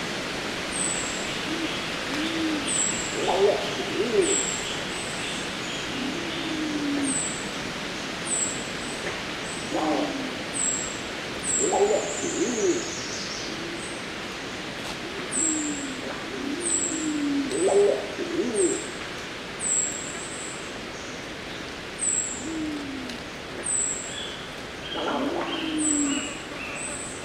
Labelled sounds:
Wompoo Fruit Dove (Ptilinopus magnificus)
- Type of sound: call